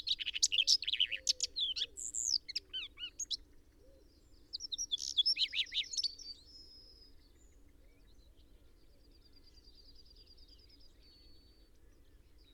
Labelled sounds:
Common Whitethroat (Curruca communis)